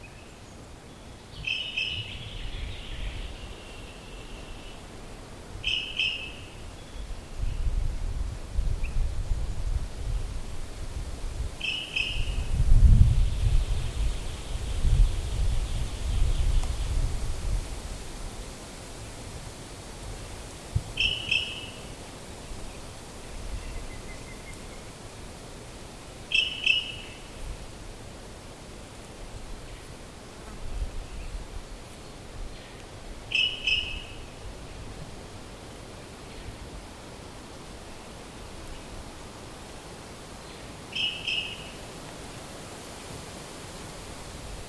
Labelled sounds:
Grey Currawong (Strepera versicolor)